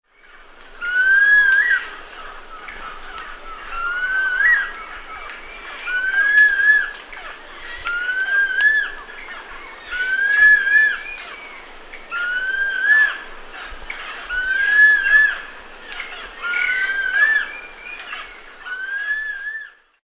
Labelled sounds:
Rufous-tailed Flatbill (Ramphotrigon ruficauda)
- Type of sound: canto
- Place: Campinaranas de Abunã, Brazil
- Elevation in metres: 100
- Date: 2018-07-15 07:50